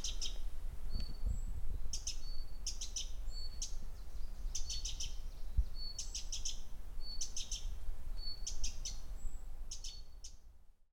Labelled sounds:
Eurasian Wren (Troglodytes troglodytes)
- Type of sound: call